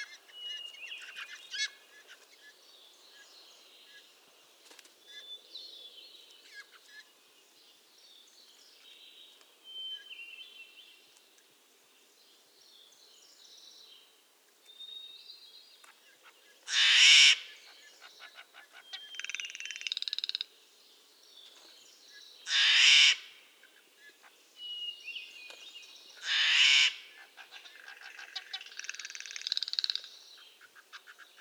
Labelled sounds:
Steller's Jay (Cyanocitta stelleri)
- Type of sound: call